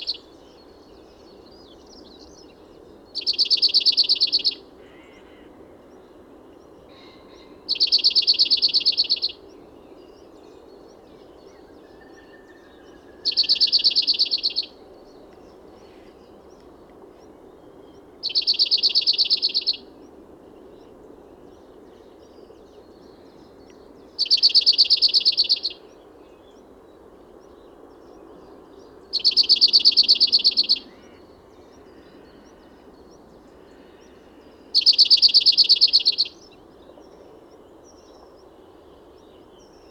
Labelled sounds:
Cirl Bunting (Emberiza cirlus)